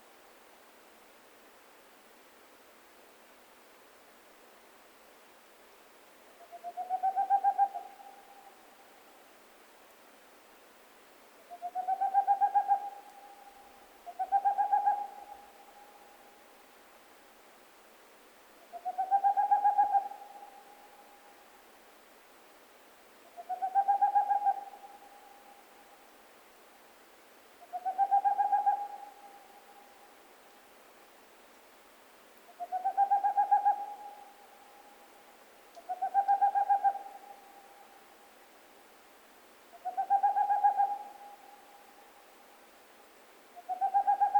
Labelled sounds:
Boreal Owl (Aegolius funereus)
- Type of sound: song